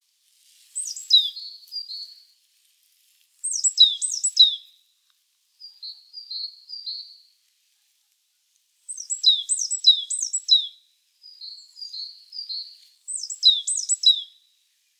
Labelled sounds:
Great Tit (Parus major)
- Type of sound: song
- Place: Karlsruhe (near Eggenstein-Leopoldshafen), Karlsruhe, Baden-Württemberg, Germany
- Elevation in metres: 100
- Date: 2018-02-18 10:30